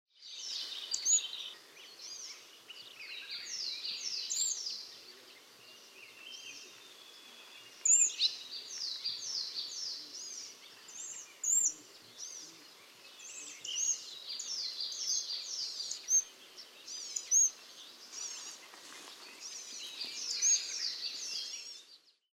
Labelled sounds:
Yellow-bellied Waxbill (Coccopygia quartinia)
- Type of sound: call
- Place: Zambian Guesthouse, Nyika NP, Zambia
- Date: 2017-12-09 10:45